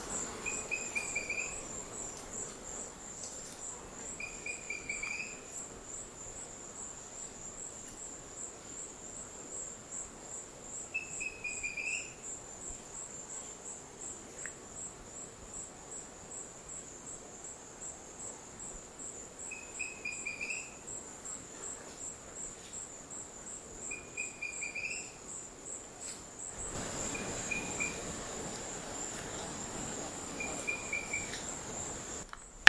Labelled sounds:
Pelzeln's Tody-Tyrant (Hemitriccus inornatus)
- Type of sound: song
- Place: Atta stunted white-sand forest, Guyana
- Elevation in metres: 90
- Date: 2019-10-04 10:00
- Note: Two different cuts spliced together. Bird moving about just above the canopy of a patch of dense stunted white sand forest